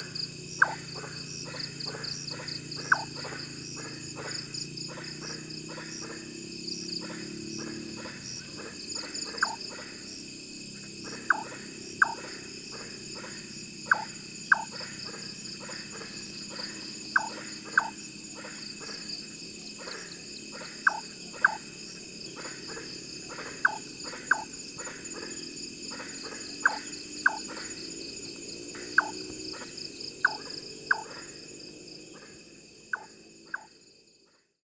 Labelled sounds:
Large-tailed Nightjar (Caprimulgus macrurus)
- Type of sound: song